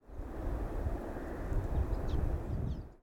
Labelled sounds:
Western Barn Owl (Tyto alba)
- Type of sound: call
- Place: Estuário do Âncora, Caminha, Viana do Castelo, Portugal
- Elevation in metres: 0
- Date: 2022-02-05 13:47